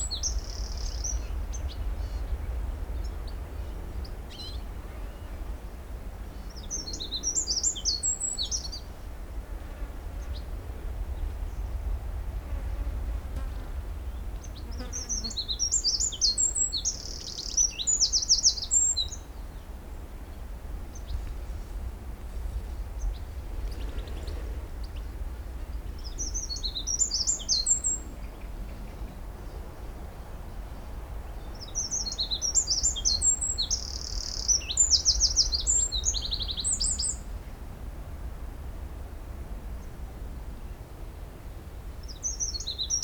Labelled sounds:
Eurasian Wren (Troglodytes troglodytes)
- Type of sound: song